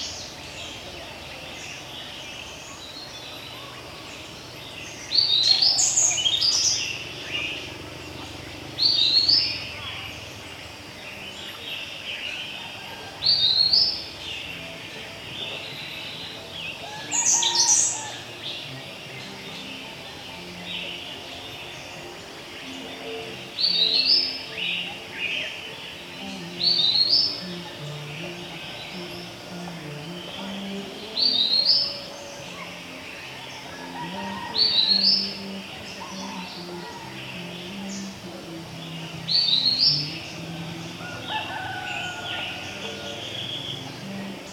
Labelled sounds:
Grey-headed Canary-flycatcher (Culicicapa ceylonensis)
- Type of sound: song